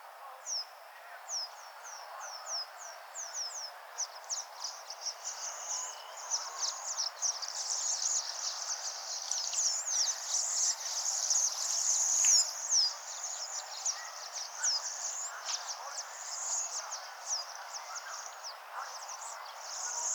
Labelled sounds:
Blue-and-white Swallow (Pygochelidon cyanoleuca)
- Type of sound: call, flight call, song, nest call
- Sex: male
- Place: Universidad del Quindío, Armenia, Quindio, Colombia
- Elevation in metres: 1500
- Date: 2007-11-07 16:50
- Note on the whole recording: Ref OHM003B 1436. Bandada de 50-70 individuos en vuelo. 40m del mic. Vocalizacion natural